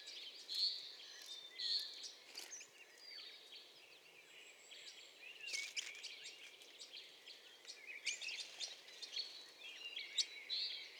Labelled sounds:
Red Crossbill (Loxia curvirostra)
- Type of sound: flight call